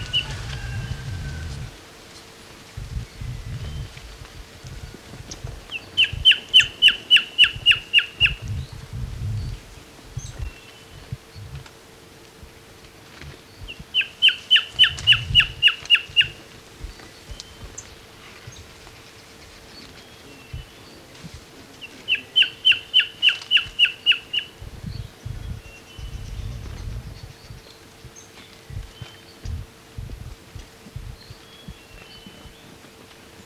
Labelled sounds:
Rufous-breasted Antpitta (Grallaricula leymebambae)
- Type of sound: song